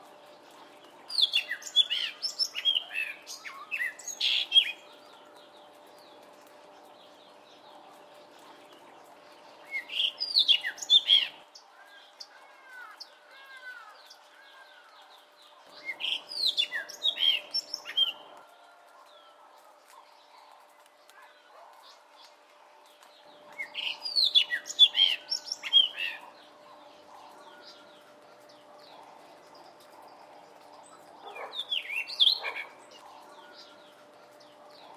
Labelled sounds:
Cape Rock Thrush (Monticola rupestris)
- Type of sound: song
- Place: Grahamstown, Western District, Eastern Cape, South Africa
- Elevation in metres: 600
- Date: 2017-12-06 07:00
- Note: Bird seen and heard calling from a phone poll on the edge of a suburb in the early morning